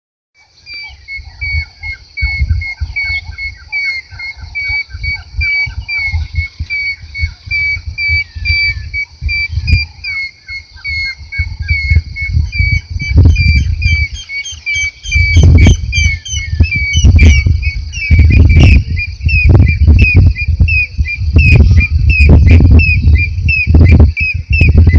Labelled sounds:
African Grey Hornbill (Lophoceros nasutus)
- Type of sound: call, song
- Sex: female, male
- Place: Maweni, Meru, Arusha Region, Tanzania
- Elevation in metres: 1000
- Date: 2021-02-24 08:00